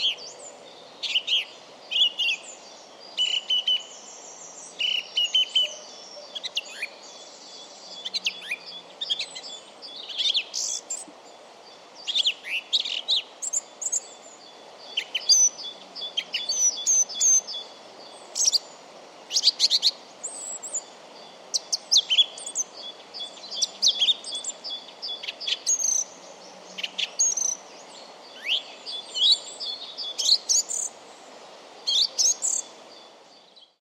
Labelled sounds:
Song Thrush (Turdus philomelos)
- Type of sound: song